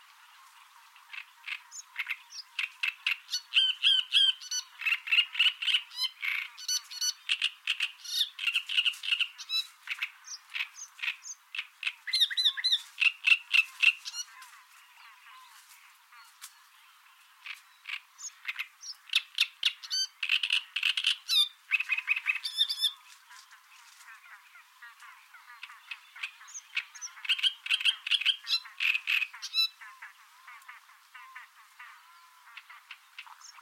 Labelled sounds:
Great Reed Warbler (Acrocephalus arundinaceus)
- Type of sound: song